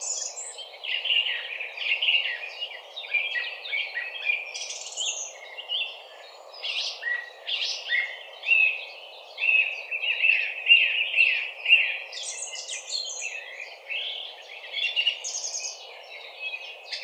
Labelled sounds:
Song Thrush (Turdus philomelos)
- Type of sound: song